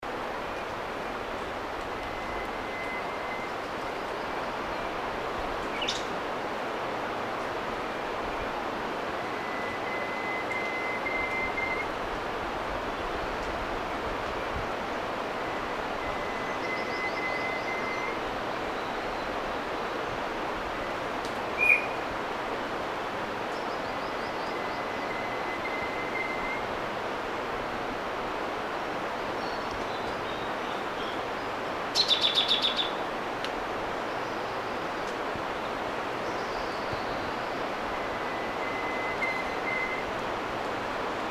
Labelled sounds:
Slaty Robin (Peneothello cyanus)
- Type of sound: call, song
- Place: 'Ambua Lodge', Southern Highlands, Papua New Guinea
- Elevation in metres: 2100
- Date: 2009-08-26 17:00
- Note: pair? (two birds) interacting